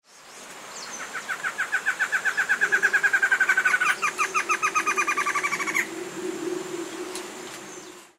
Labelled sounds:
Barred Antshrike (Thamnophilus doliatus)
- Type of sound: song
- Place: Mariquita, Tolima, Colombia @ (5.2299, -74.8902), Colombia
- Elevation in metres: 420
- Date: 2019-12-06 13:00